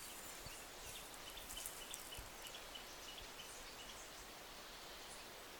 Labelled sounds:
Yellow Tyrannulet (Capsiempis flaveola)
- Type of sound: Song
- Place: TCU Research Station, Costa Rica
- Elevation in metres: 750
- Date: 2011-03-15 09:30